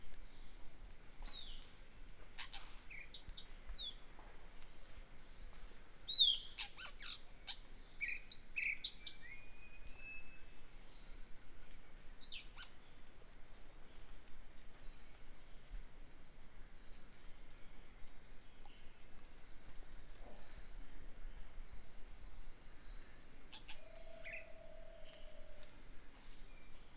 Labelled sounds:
Brown-chested Alethe (Chamaetylas poliocephala)
- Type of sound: song
- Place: Kamuzuku, Kasyoha-Kitomi Forest Reserve, Bushenyi, Western Region, Uganda
- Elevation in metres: 1300
- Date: 2013-04-03 09:00